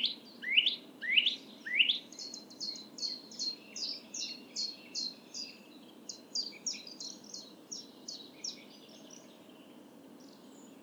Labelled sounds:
Song Thrush (Turdus philomelos)
- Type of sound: song